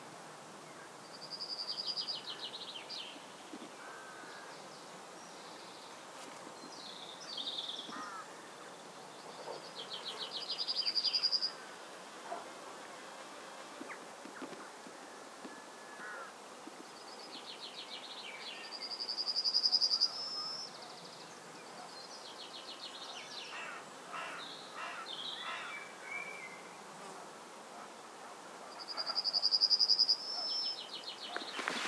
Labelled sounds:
Yellowhammer (Emberiza citrinella)
- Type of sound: song
- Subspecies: caliginosa
- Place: Sowerby Hall, Fylde, Lancashire, England, United Kingdom
- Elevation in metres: 10
- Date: 2016-06-06 12:00